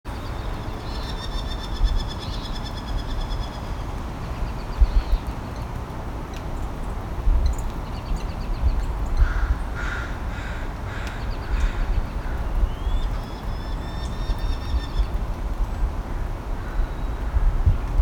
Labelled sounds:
Merlin (Falco columbarius)
- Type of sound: call
- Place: Everett, Snohomish County, Washington, United States
- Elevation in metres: 110
- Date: 2020-02-16 8:10